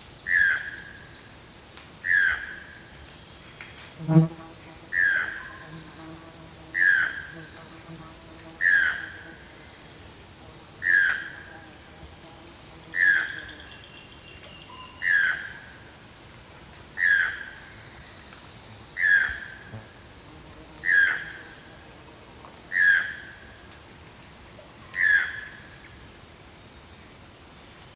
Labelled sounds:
Channel-billed Toucan (Ramphastos vitellinus)
- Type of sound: song